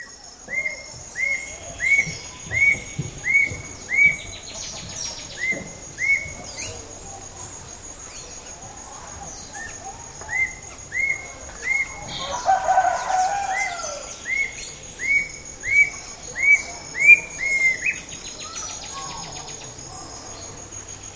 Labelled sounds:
Ochraceous Attila (Attila torridus)
- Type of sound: song
- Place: Maldonado Area, Esmeraldas Province, Ecuador
- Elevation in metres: 120